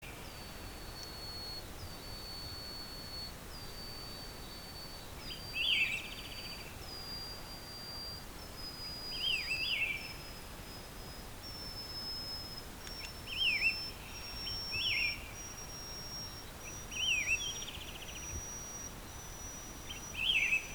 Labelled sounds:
Yellow-bellied Bush Warbler (Horornis acanthizoides)
- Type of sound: song
- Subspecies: concolor
- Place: Yushan Main Peak Trail (to Paiyun Lodge), Yushan National Park, Taiwan
- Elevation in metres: 2850
- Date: 2011-07-02 09:26